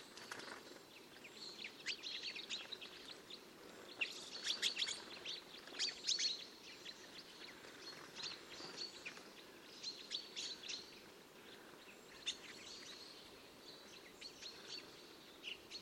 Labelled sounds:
Common Chaffinch (Fringilla coelebs)
- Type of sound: call